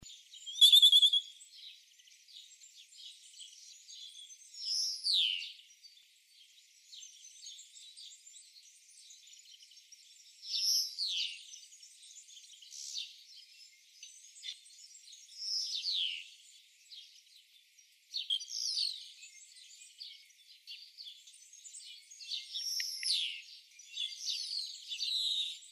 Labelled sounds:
Spotless Starling (Sturnus unicolor)
- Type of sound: song
- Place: Elvas, Portugal
- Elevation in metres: 250
- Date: 2012-05-02 07:00